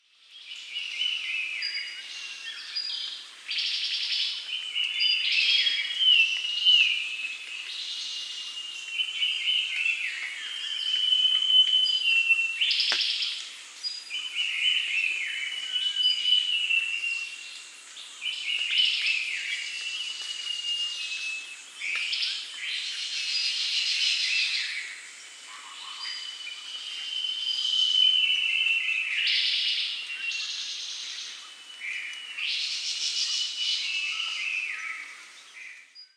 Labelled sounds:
Brown-cheeked Fulvetta (Alcippe poioicephala)
- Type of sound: song
- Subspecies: haringtoniae
- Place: Doi Pha Hom Pok National Park, Fang, Chiang Mai, Thailand
- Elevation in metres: 1700
- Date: 2016-03-05 08:30